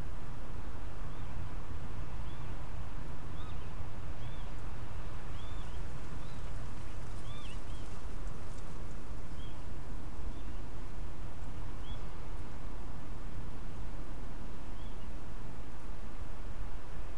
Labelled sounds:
Northern Lapwing (Vanellus vanellus)
- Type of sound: nocturnal flight call